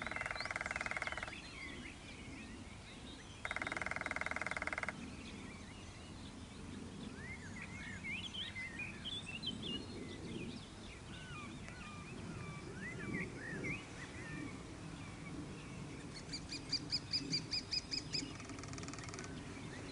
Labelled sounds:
Lesser Spotted Woodpecker (Dryobates minor)